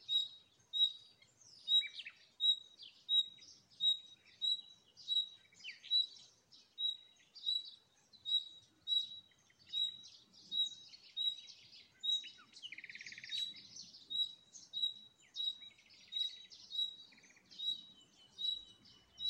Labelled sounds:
Common Nightingale (Luscinia megarhynchos)